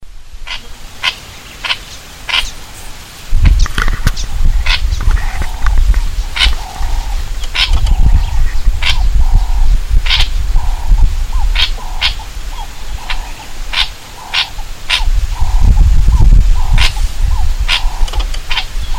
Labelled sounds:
Great Reed Warbler (Acrocephalus arundinaceus)
- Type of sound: alarm call
- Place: Graaff-Reinet, Western District, Eastern Cape, South Africa
- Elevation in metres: 790
- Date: 2013-01-02 06:00
- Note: Reed bed habitat